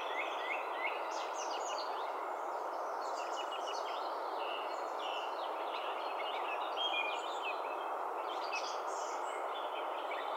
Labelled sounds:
Song Thrush (Turdus philomelos)
- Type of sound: song